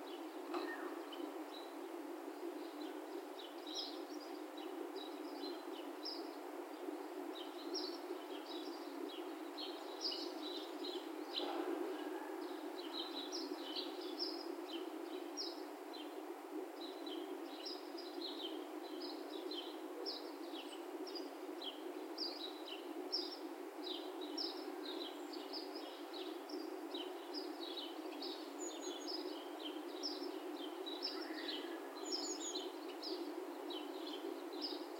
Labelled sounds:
House Sparrow (Passer domesticus)